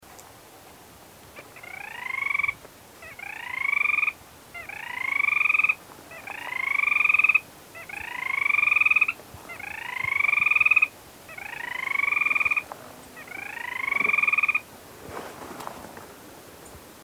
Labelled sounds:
Pale-bellied Tapaculo (Scytalopus griseicollis)
- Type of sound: song
- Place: Chingaza NP, Colombia
- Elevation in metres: 3500
- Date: 2014-03-02 09:00